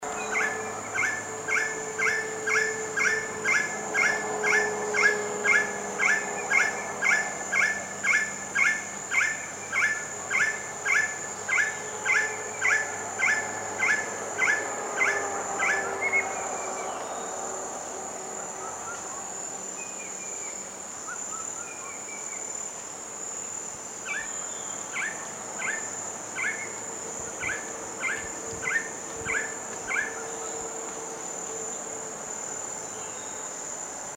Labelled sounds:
Lesser Necklaced Laughingthrush (Garrulax monileger)
- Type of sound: song
- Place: Nabang, Old Banyan Tree, Yunnan Sheng, China
- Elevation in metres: 1100
- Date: 2008-05-29 16:10
- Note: Species ID certainty: 90%